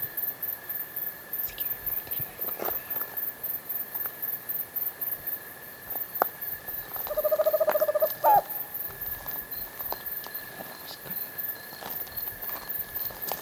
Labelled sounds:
Tropical Screech Owl (Megascops choliba)